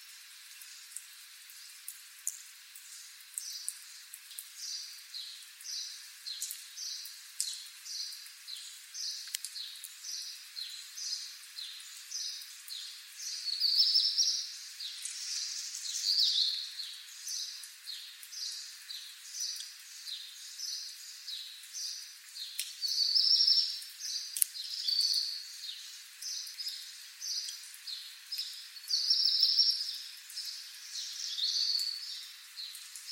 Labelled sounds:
Black Redstart (Phoenicurus ochruros)
- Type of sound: song